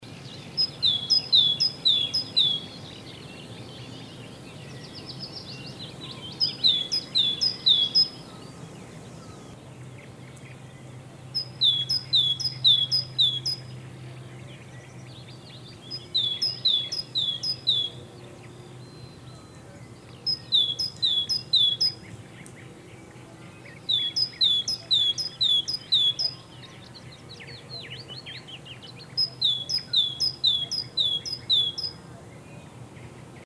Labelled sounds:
Great Tit (Parus major)
- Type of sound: song
- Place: Porsemosen, Denmark
- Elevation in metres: 10
- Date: 1982-05-14